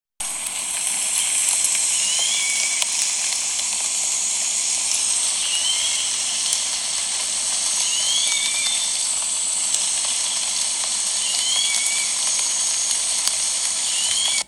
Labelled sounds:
Honeyguide Greenbul (Baeopogon indicator)
- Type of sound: song
- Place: Parc National de la Forêt du Banco, Abidjan, Ivory Coast
- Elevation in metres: 30
- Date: 2020-06-21 09:30
- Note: sous la pluie